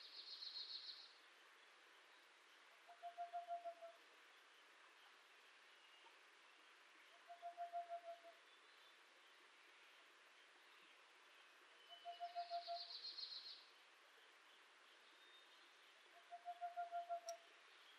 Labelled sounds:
Whiskered Screech Owl (Megascops trichopsis)
- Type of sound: song